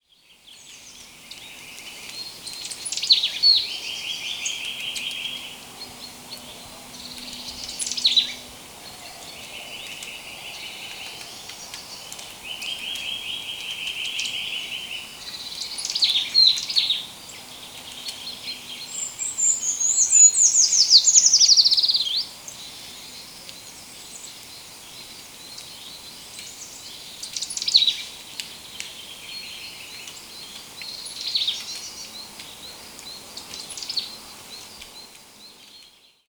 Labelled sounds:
Marsh Tit (Poecile palustris)
- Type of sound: call
- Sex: female, male
- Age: adult
- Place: Viborg, Viborg Municipality, Central Denmark Region, Denmark
- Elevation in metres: 10
- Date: 2023-03-12 11:30
- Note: Presumably a pair, judging from their behaviour, foraging in a beech